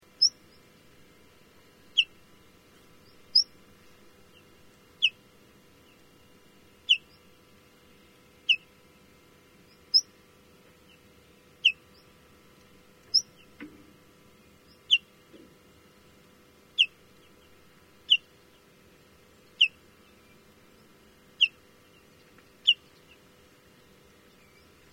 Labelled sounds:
Ortolan Bunting (Emberiza hortulana)
- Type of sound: call
- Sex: female
- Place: Serra de Rubió, Spain
- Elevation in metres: 800
- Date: 2016-07-01 08:45
- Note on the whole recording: These calls were uttered by a female perched on a bush and carrying food in its beak